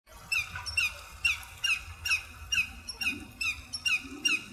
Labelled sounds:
Greater Yellowlegs (Tringa melanoleuca)
- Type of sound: call
- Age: adult
- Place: Cajica Cundinamarca, Colombia
- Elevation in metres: 2500
- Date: 2020-09-16 14:30